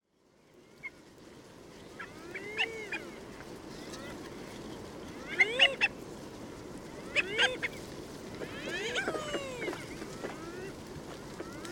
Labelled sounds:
Common Pochard (Aythya ferina)
- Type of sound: call, song
- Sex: female, male
- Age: adult
- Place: Stockholm, Stockholm Municipality, Stockholm County, Sweden
- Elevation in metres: 20
- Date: 2023-04-30 10:00
- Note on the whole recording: 2 males and 4 females in full display at close range..., background ambience from wind blown reedbed